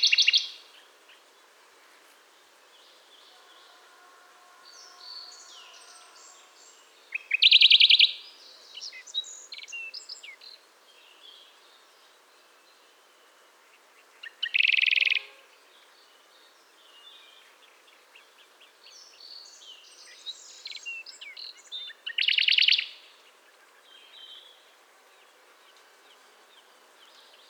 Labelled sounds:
Radde's Warbler (Phylloscopus schwarzi)
- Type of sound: song